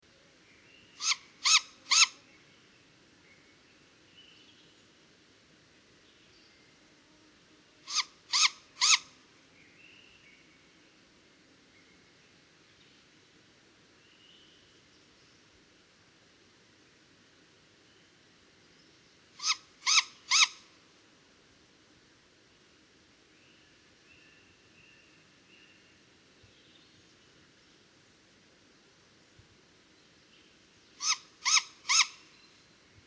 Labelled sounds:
Great Grey Owl (Strix nebulosa)
- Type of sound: begging call, hatchling or nestling
- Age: nestling
- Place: Ljusdal, Gävleborgs län, Sweden
- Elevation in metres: 130
- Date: 2021-06-06 22:26
- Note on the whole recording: Telinga Pro X + Zoom H1n. Two chicks in an old goshawk nest. Only the largest chick is begging during this recording. The adult female were resting at the nest while the male was hunting on a clearing near by. Fourth year breeding in the same nest. Unfortunately most of the surrounding forest is planned to be cut down by local forestry